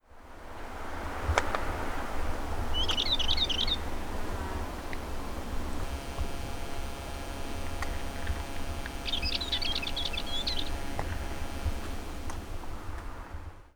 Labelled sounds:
Balearic Warbler (Curruca balearica)
- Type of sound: song
- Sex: male
- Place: Serra de Tramuntana (near Pollença), Islas Baleares, Islas Baleares, Spain
- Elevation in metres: 260
- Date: 2017-06-20 07:30